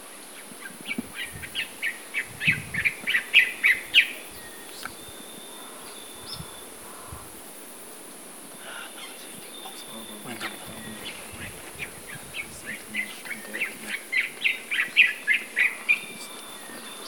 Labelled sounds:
Yellow-whiskered Greenbul (Eurillas latirostris)
- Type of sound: song
- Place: Rubanda, Kabale, Western Region, Uganda
- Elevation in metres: 2300
- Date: 2015-07-13 07:58